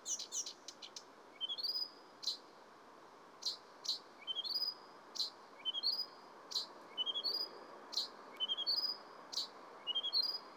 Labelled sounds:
Blyth's Reed Warbler (Acrocephalus dumetorum)
- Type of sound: song